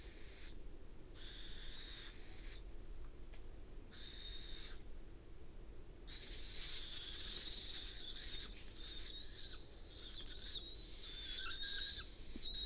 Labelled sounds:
Little Owl (Athene noctua)
- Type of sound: call
- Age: juvenile
- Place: Ryedale District (near Helperthorpe), North Yorkshire, England, United Kingdom
- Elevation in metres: 70
- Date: 2017-07-20 23:36
- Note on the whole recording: Little owl call ... not filtered ... parabolic ... background noise ... two fledglings present ... dispersed the nesting area so they take some finding